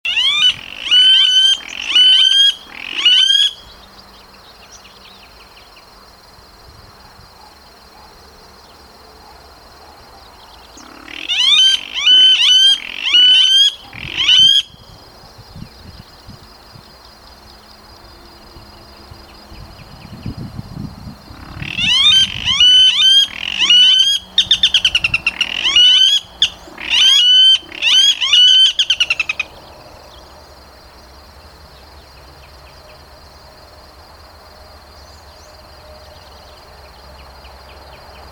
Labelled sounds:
Blackish Rail (Pardirallus nigricans)
- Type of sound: song
- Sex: female, male
- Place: Aparecida, São Paulo, Brazil
- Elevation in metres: 550
- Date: 2016-09-07 09:10